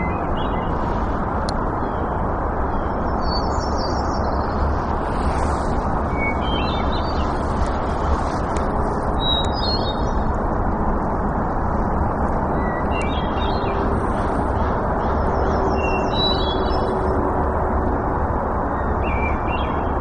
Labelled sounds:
Hermit Thrush (Catharus guttatus)
- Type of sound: song